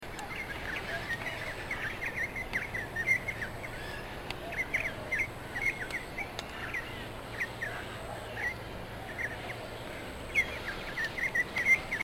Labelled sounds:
Striped Honeyeater (Plectorhyncha lanceolata)
- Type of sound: song
- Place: Tweed Heads South, Tweed Shire Council, New South Wales, Australia
- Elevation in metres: 0
- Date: 2021-01-22 14:30
- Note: A bird calling from trees beside a wetland